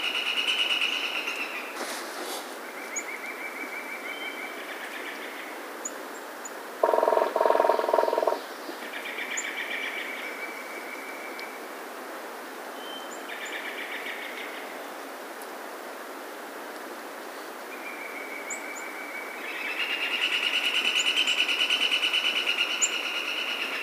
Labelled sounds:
Northern Flicker (Colaptes auratus)